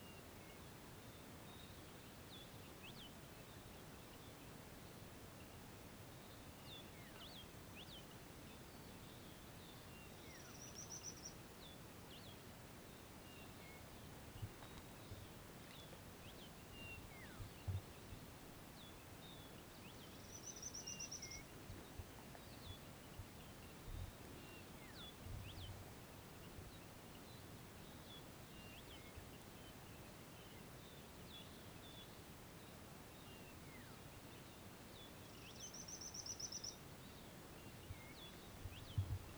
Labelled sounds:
White-browed Spinetail (Hellmayrea gularis)
- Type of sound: song